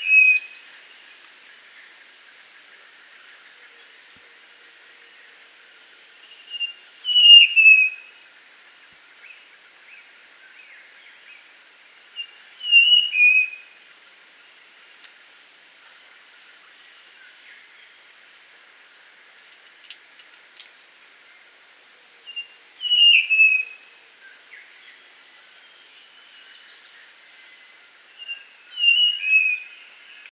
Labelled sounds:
Olive-flanked Ground Robin (Cossypha anomala)
- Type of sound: song